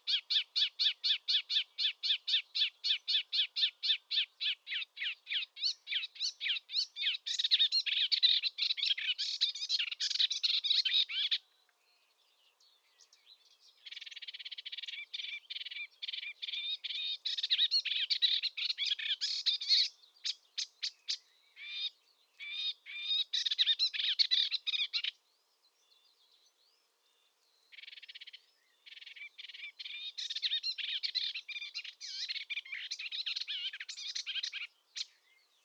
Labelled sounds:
Melodious Warbler (Hippolais polyglotta)
- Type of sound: song